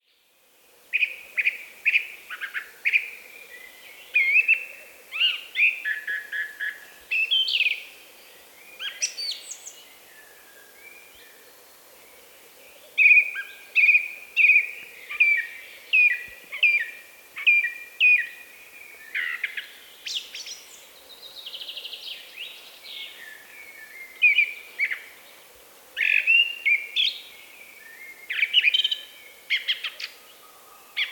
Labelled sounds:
Song Thrush (Turdus philomelos)
- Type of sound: song
- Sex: male
- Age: adult
- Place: Ylöjärvi, Tampere, Pirkanmaa, Finland
- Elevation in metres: 140
- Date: 2021-04-18 06:00